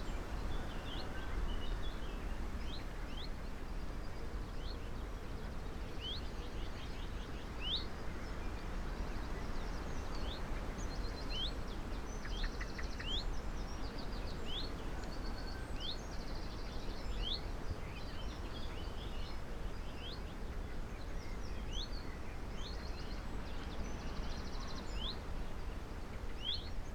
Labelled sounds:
Common Chiffchaff (Phylloscopus collybita)